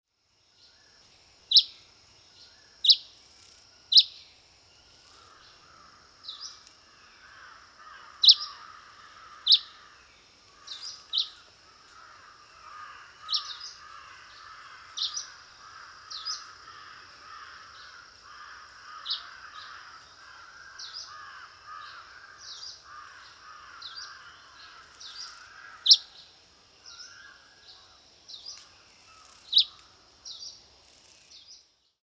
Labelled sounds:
Whistler's Warbler (Phylloscopus whistleri)
- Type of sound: call
- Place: Wildlife Institute of India Campus, Uttarakhand, India
- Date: 2019-04-13 6:20